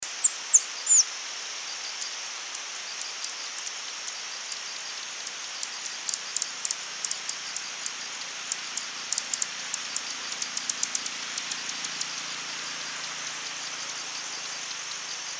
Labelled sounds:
Red-keeled Flowerpecker (Dicaeum australe)
- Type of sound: call
- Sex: male, uncertain
- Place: Maragusan (San Mariano) (near Maragusan), Compostela Valley, Davao Region, Philippines
- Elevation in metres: 750
- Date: 2020-02-13 08:00
- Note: Two birds interaction, at least one male